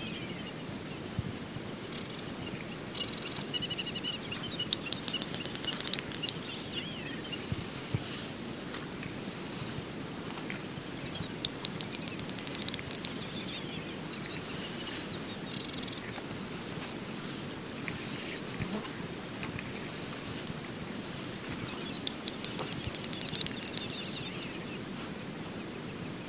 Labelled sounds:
Great Snipe (Gallinago media)
- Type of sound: song